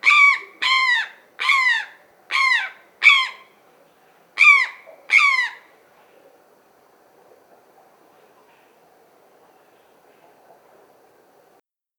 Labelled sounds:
Brown Jay (Psilorhinus morio)
- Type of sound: call